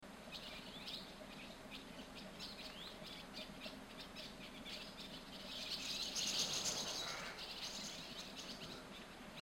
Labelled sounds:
Indochinese Yuhina (Staphida torqueola)
- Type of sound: call
- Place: Bach Ma National Park, Vietnam
- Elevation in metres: 1000
- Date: 2016-01-14 15:00